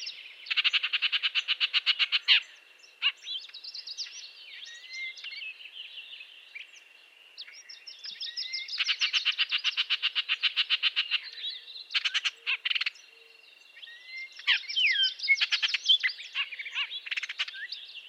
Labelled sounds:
Bullock's Oriole (Icterus bullockii)